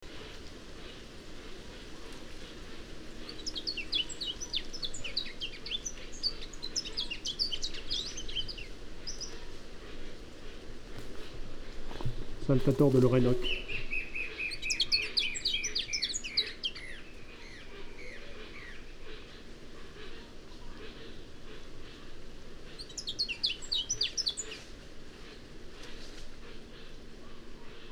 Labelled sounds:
Orinoco Saltator (Saltator orenocensis)
- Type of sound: song
- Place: Munoz, Apure, Venezuela
- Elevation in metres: 80
- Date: 2009-02-25 18:30